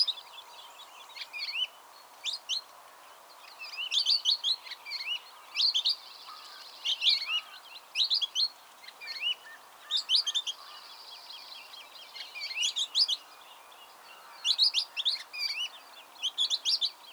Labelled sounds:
Woodlark (Lullula arborea)